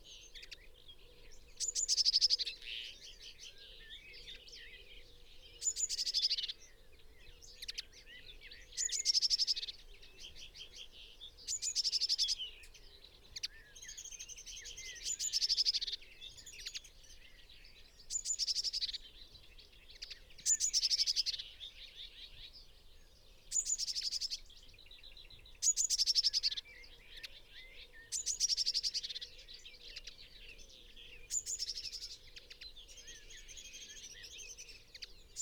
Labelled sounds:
Eurasian Blue Tit (Cyanistes caeruleus)
- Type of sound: call